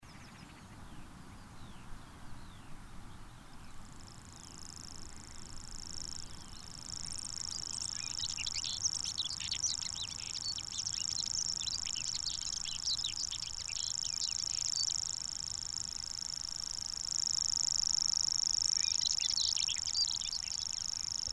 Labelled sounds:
Common Grasshopper Warbler (Locustella naevia)
- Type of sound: song
- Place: Welwyn Hatfield (near Hatfield), Hertfordshire, England, United Kingdom
- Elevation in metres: 80
- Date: 2016-05-01 08:14